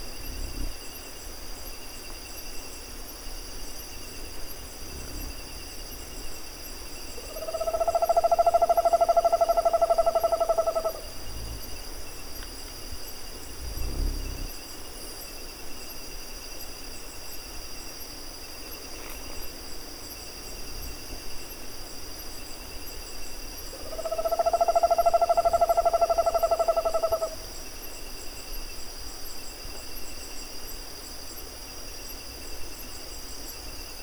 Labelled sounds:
Long-tufted Screech Owl (Megascops sanctaecatarinae)
- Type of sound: song